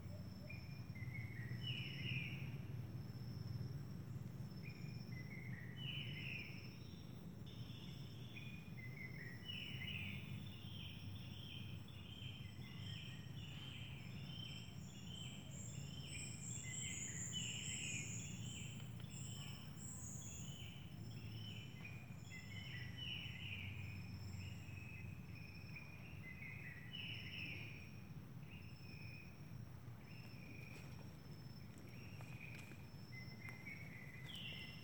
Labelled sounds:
Philippine Bulbul (Hypsipetes philippinus)
- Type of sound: song
- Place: Mount Makiling, Luzon, Philippines
- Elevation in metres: 1000
- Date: 2016-02-23 05:30
- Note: No significant modification in the recording